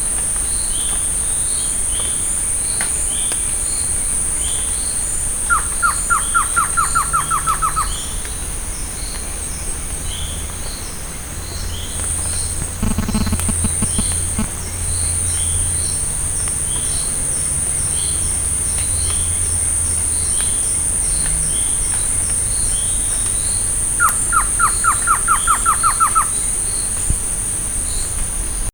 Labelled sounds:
Black Antshrike (Thamnophilus nigriceps)
- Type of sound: song